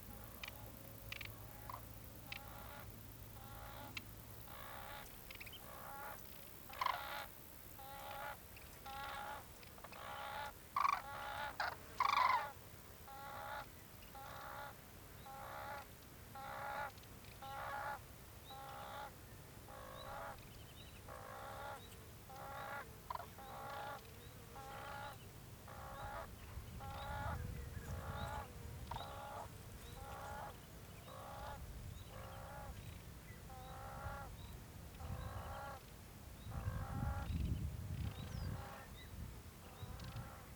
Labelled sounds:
Common Crane (Grus grus)
- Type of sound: flight call
- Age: adult
- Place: Gmina Krzywiń (near Jerka), Kościan County, Greater Poland Voivodeship, Poland
- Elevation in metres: 70
- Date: 2021-08-10 11:03
- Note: Flooded meadows in small river valley. Recorder ZoomH5 + Sennheiser MKE600. No edit